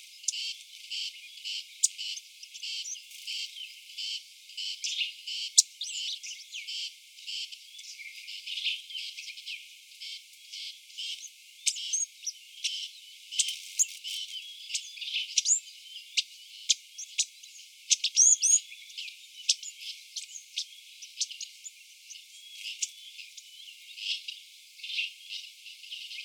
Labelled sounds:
Blue Waxbill (Uraeginthus angolensis)
- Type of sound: call